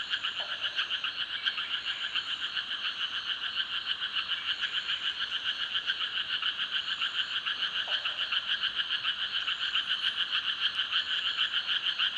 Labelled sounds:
Broad-palmed Frog (Litoria latopalmata)
- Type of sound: advertisement call